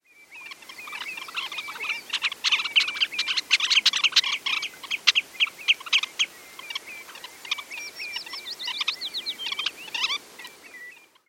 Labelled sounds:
Red-necked Phalarope (Phalaropus lobatus)
- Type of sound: call, song
- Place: Vadso, Vadsø, Finnmark, Norway
- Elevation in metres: 30
- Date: 2018-06-09 07:00